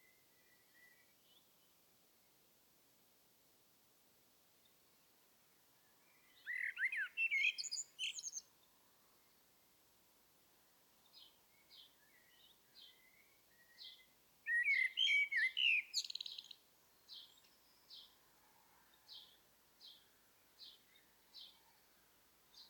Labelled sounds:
Common Blackbird (Turdus merula)
- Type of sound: song